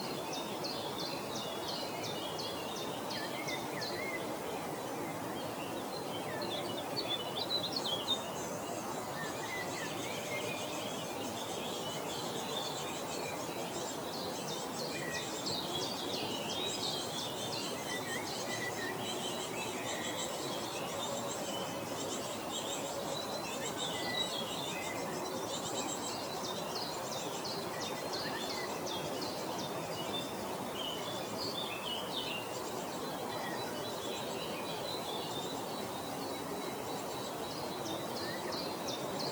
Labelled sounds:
Great Tit (Parus major)
- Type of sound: begging call
- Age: juvenile
- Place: Bobingen / Schwettinger -in Bayern, Germany
- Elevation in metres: 500
- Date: 2019-05-16 07:30
- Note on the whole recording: in the edge of a little heath...in dense bushes and trees - mixed forest and farm fields are 200 m away. -- sound was trapped . ..for 1:45:00 hours, between 07:30 to 09:15 h MEZ. -weather was fine with low wind. Place: (( KUSApoleSum1TRIrePilariIN-nr12Aheath34-02 )) ....(( SANKTU-Hege!! )) recorded with old brave ' Tascam DR 08 ' ...fastened 1 m above ground